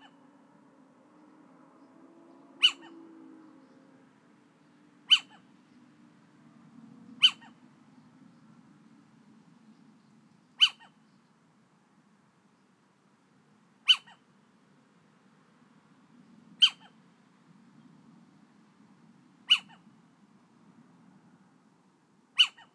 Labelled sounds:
Little Owl (Athene noctua)